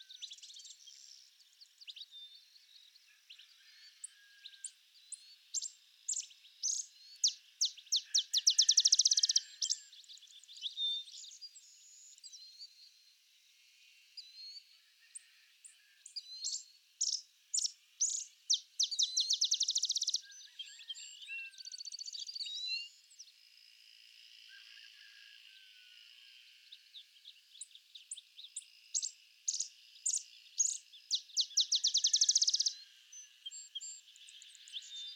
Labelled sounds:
Botteri's Sparrow (Peucaea botterii)
- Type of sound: song